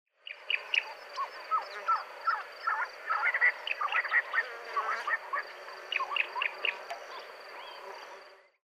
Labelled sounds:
Cape Spurfowl (Pternistis capensis)
- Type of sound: song
- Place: South of Swellendam, Western Cape, South Africa
- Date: 2017-09-28 16:00